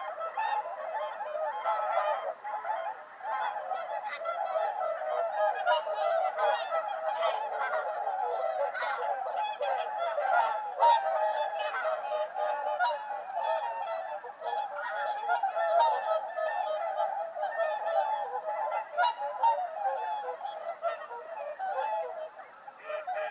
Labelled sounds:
Whooper Swan (Cygnus cygnus)